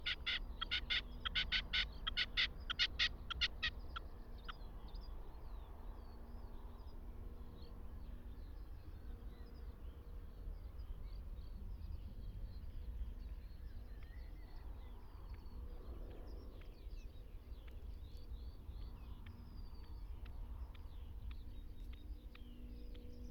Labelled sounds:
Red-legged Partridge (Alectoris rufa)
- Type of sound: call
- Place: Ryedale District (near West Lutton), North Yorkshire, England, United Kingdom
- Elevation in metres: 100
- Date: 2017-06-02 06:40